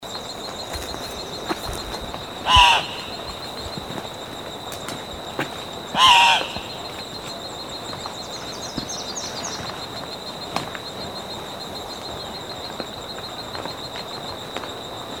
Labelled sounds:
Andean Cock-of-the-rock (Rupicola peruvianus)
- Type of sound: call
- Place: Ecuador Paz de las Aves, Pichincha, Ecuador
- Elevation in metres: 1900
- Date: 2010-02-12 07:12